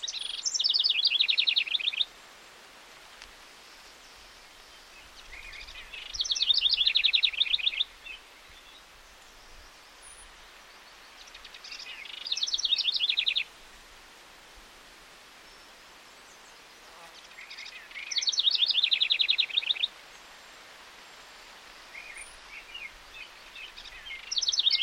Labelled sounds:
House Wren (Troglodytes aedon)
- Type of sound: song